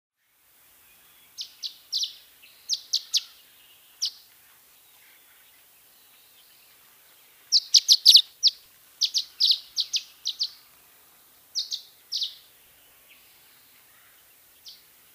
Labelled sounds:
Violet-green Swallow (Tachycineta thalassina)
- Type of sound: flight call
- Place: Mount Laguna, Desert View Rd, San Diego County, California, United States
- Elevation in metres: 1800
- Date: 2020-06-15 05:12
- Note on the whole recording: one flying up and down the road at dawn